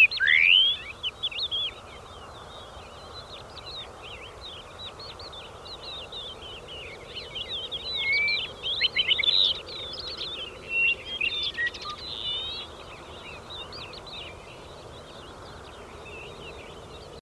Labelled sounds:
Dupont's Lark (Chersophilus duponti)
- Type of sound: song